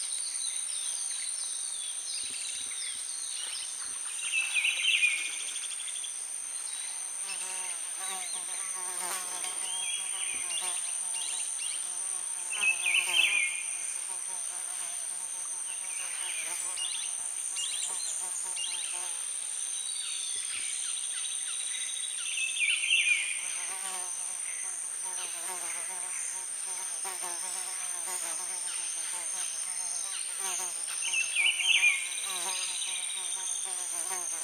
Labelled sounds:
Rufous-browed Peppershrike (Cyclarhis gujanensis)
- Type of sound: song